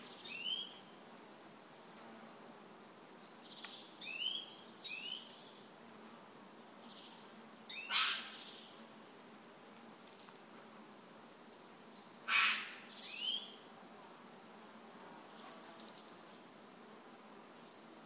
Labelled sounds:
Eurasian Jay (Garrulus glandarius)
- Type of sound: call